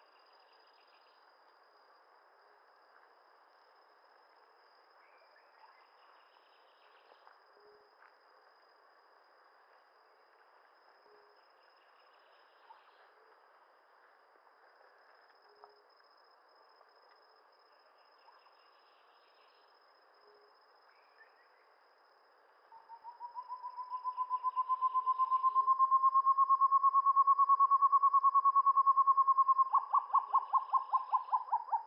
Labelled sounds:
Short-tailed Antthrush (Chamaeza campanisona)
- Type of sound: song